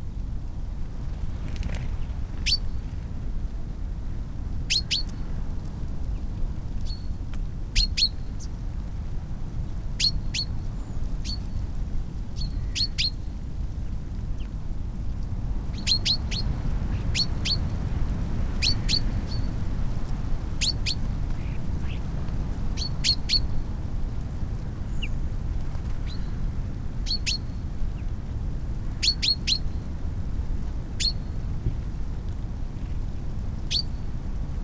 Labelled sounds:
Common Starling (Sturnus vulgaris)